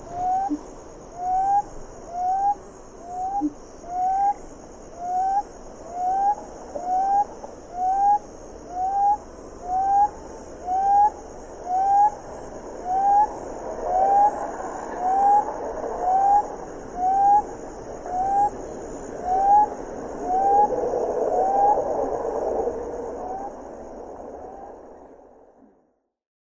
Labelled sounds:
Red-chested Flufftail (Sarothrura rufa)
- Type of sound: song